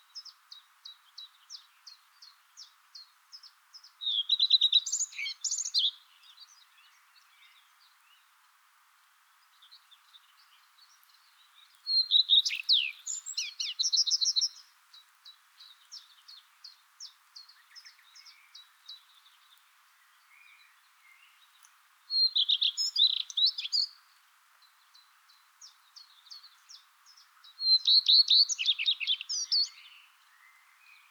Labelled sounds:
Common Redstart (Phoenicurus phoenicurus)
- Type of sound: song